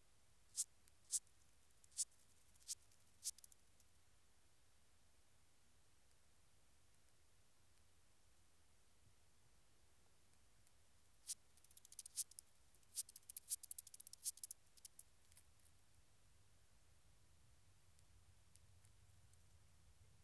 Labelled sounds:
Woodland Grasshopper (Omocestus rufipes)
- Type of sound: courtship song